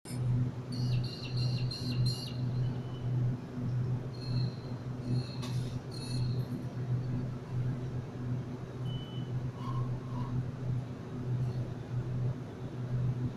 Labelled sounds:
Magpie-lark (Grallina cyanoleuca)
- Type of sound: call
- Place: Penrith, Penrith City Council, New South Wales, Australia
- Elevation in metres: 30
- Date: 2018-12-15 07:15